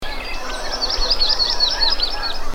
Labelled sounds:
Myrtle Warbler (Setophaga coronata)
- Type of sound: song
- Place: 3 km south of Fishing Lake, SK, Canada
- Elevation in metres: 3
- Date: 2013-05-17 08:00